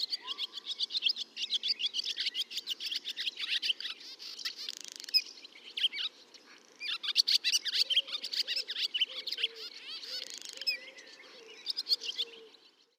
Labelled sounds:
Barn Swallow (Hirundo rustica)
- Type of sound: song